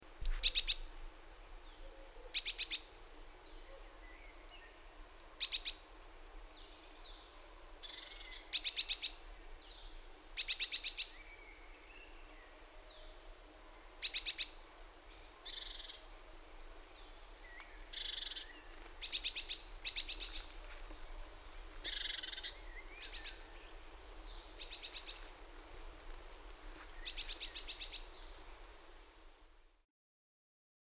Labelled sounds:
Great Tit (Parus major)
- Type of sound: alarm call
- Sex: female, male
- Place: Gmina Lipowiec Kościelny, mławski, mazowieckie, Poland
- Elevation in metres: 170
- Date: 2017-03-11 07:30